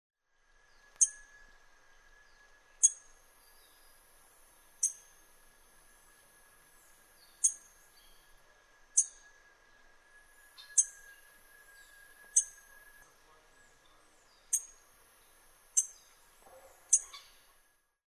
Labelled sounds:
Prevost's Ground Sparrow (Melozone biarcuata)
- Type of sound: call
- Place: RNP Los Tarrales, Suchitepéquez, Guatemala
- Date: 2024-02-11 09:00